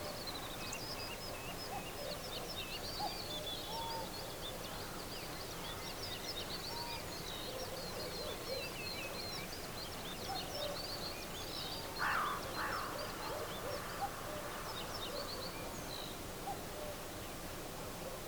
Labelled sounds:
Eurasian Skylark (Alauda arvensis)
- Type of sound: song